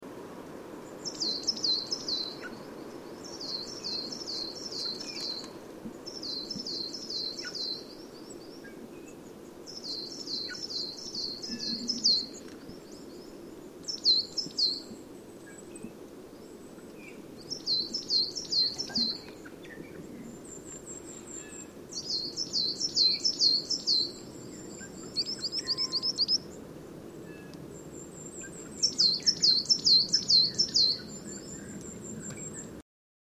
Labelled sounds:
Coal Tit (Periparus ater)
- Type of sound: song
- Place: Allevard, Isère, Auvergne-Rhône-Alpes, France
- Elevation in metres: 1100
- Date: 2019-03-23 12:30